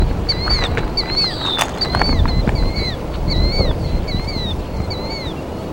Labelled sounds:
Killdeer (Charadrius vociferus)
- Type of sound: call
- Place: Michigan, Pte. Mouillee SGA, United States
- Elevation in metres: 175
- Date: 2007-05-29